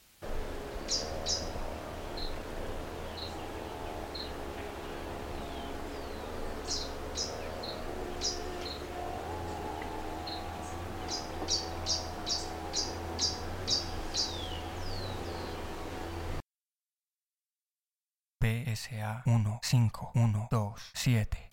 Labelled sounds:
Brown Violetear (Colibri delphinae)
- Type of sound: song
- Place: Corregimiento de Bitaco, Finca Montebello, Chicoral, La Cumbre, Valle del Cauca, Colombia
- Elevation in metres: 2020
- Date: 2003-02-08